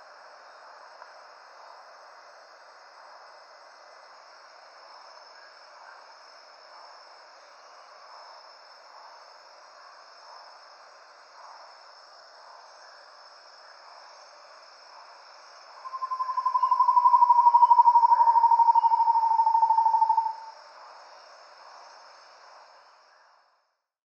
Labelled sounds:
Foothill Screech Owl (Megascops roraimae)
- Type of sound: song